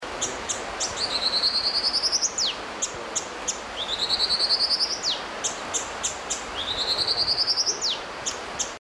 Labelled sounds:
Black-breasted Boatbill (Machaerirhynchus nigripectus)
- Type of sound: song
- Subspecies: saturatus
- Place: "Ambua Lodge" area, Southern Highlands Province, Papua New Guinea
- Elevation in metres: 2080
- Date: 1996-08-10
- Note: Reference: NG4: 1:16:33-1:17:10